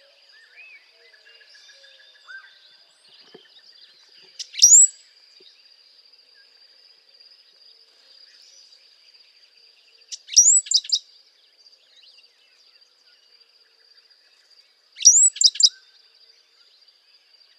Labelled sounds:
Five-striped Sparrow (Amphispizopsis quinquestriata)
- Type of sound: song